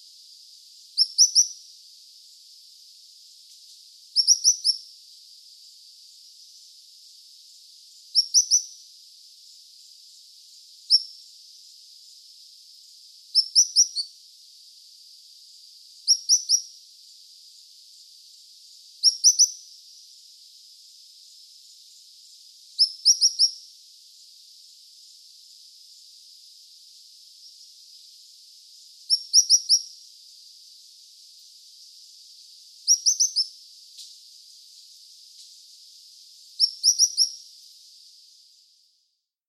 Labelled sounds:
Tropical Kingbird (Tyrannus melancholicus)
- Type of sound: call